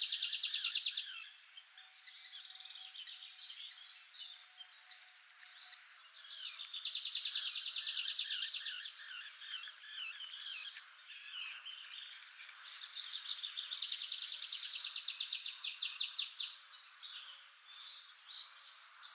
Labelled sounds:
Tree Pipit (Anthus trivialis)
- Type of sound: song